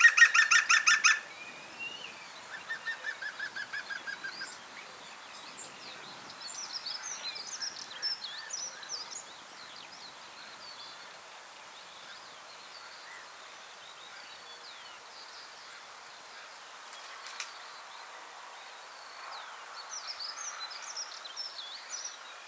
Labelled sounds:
European Green Woodpecker (Picus viridis)
- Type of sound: song